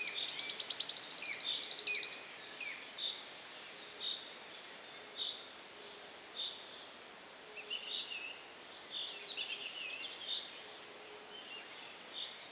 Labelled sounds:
Wood Warbler (Phylloscopus sibilatrix)
- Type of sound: song